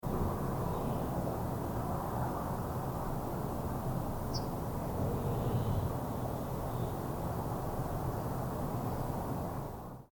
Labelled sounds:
Yellowhammer (Emberiza citrinella)
- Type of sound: nocturnal flight call
- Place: Helsinki, Helsinki, Uusimaa, Finland
- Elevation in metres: 40
- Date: 2020-10-19 02:31